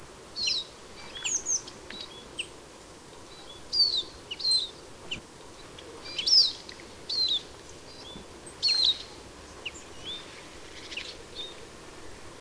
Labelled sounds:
Eurasian Siskin (Spinus spinus)